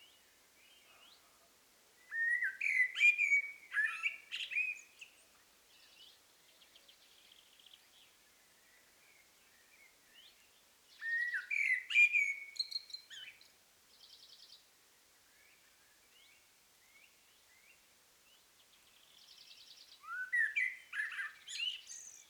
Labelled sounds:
Common Blackbird (Turdus merula)
- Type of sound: song